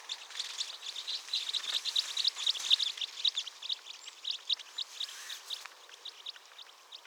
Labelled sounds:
Red Crossbill (Loxia curvirostra)
- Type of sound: call, flight call
- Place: Gambaiseuil, Yvelines, Île-de-France, France
- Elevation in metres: 150
- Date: 2019-12-31 12:00